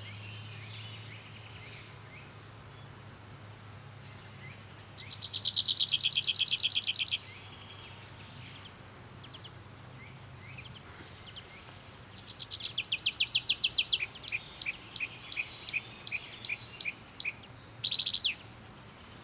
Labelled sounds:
Tree Pipit (Anthus trivialis)
- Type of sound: song